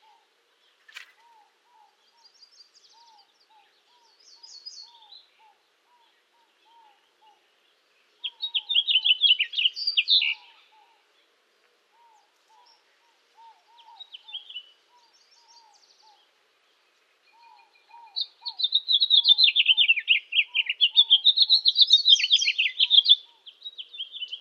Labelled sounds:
House Finch (Haemorhous mexicanus)
- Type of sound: song